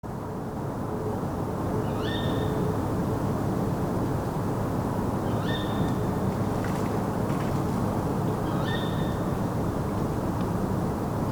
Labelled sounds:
Tawny Owl (Strix aluco)
- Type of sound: flight call
- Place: Cheboksary, gorod Cheboksary, Chuvash Republic, Russian Federation
- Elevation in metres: 160
- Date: 2019-09-02 23:00